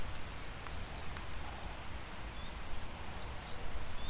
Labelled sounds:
Great Tit (Parus major)
- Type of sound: call
- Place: Baix Camp (near Cambrils), Tarragona, Catalunya, Spain
- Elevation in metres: 0
- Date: 2020-08-03 09:00
- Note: sunny; not very windy; pine trees